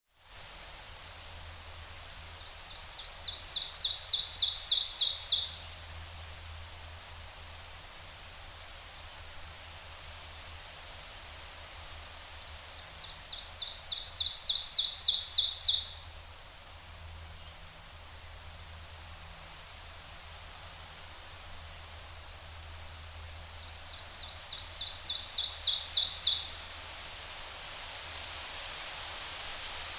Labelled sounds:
Ovenbird (Seiurus aurocapilla)
- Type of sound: song
- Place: Cambridge, Hamilton Division, Ontario, Canada
- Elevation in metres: 280
- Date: 2019-07-13 09:15
- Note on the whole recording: Low in the foliage. Background noise is rustling leaves (quite windy)